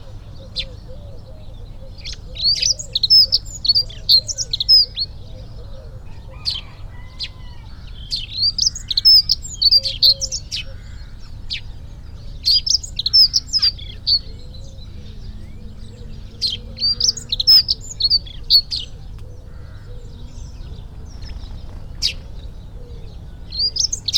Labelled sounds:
Eurasian Tree Sparrow (Passer montanus)
- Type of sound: call